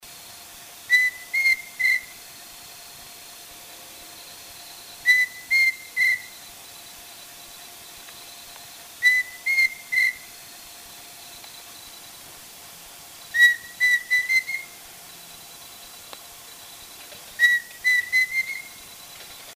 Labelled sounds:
Pheasant Cuckoo (Dromococcyx phasianellus)
- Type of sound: song
- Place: Tres Marías, Formosa, Argentina
- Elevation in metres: 0
- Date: 2005-08-14 09:00